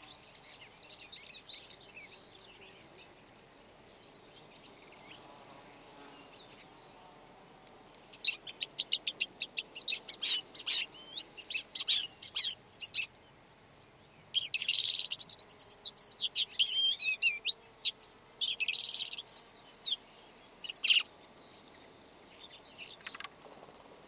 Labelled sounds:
Red-backed Shrike (Lanius collurio)